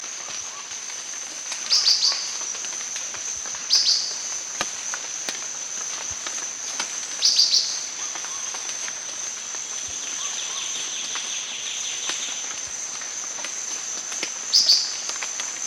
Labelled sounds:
Spot-backed Antbird (Hylophylax naevius)
- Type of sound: call
- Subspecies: naevius
- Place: Km 67 area, Bolivar, Venezuela
- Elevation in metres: 100
- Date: 2002-08-03 06:30
- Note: ID certainty 100%. (Archiv. tape 158 side B track 23 seq. A)